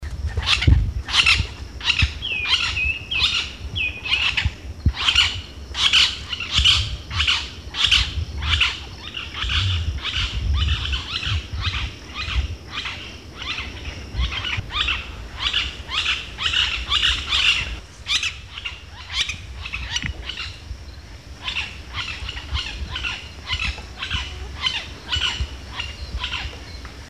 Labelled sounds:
Blond-crested Woodpecker (Celeus flavescens)
- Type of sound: alarm call
- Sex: female, male
- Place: Bairro do Guaraú, Peruíbe, São Paulo State, Brazil
- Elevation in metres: 10
- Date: 2006-12-07 08:30